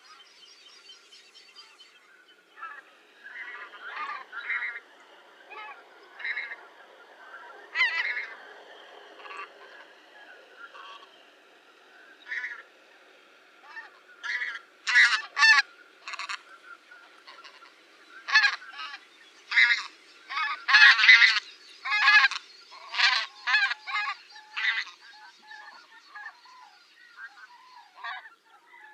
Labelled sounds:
Tundra Bean Goose (Anser serrirostris)
- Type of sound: flight call